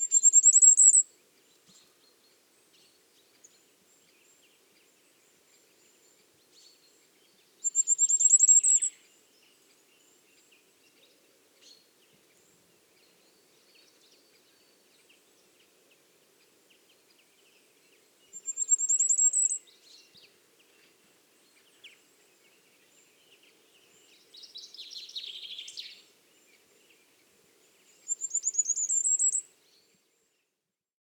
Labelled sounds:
Common Firecrest (Regulus ignicapilla)
- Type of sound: song